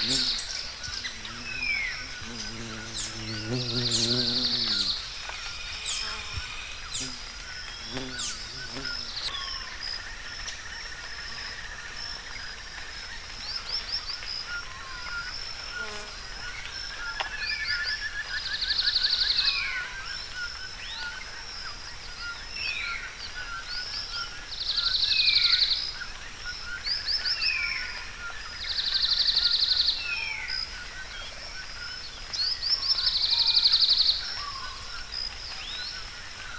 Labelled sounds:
Tooth-billed Wren (Odontorchilus cinereus)
- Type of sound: song